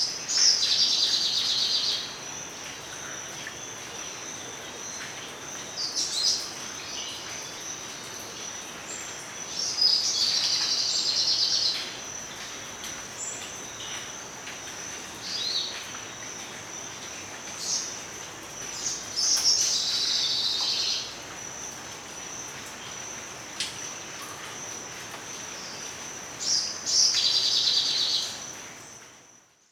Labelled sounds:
Olive-backed Sunbird (Cinnyris jugularis)